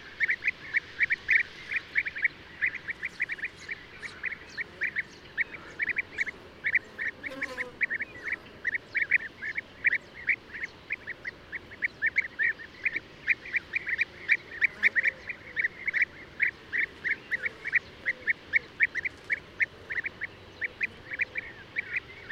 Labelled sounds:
European Bee-eater (Merops apiaster)
- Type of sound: song